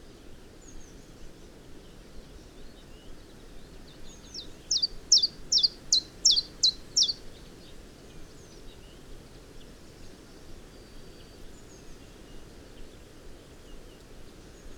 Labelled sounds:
Common Chiffchaff (Phylloscopus collybita)
- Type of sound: song